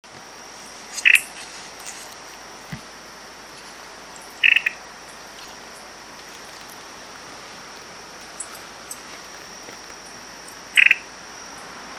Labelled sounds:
Ochre-faced Tody-Flycatcher (Poecilotriccus plumbeiceps)
- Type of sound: song
- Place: Pousada Caminhos do Caracol, Canela, Rio Grande do Sul, Brazil
- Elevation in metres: 700
- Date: 2018-03-09 10:56